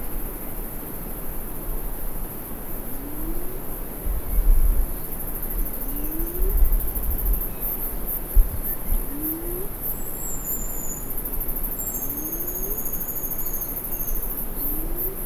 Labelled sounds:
New Zealand Pigeon (Hemiphaga novaeseelandiae)
- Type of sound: song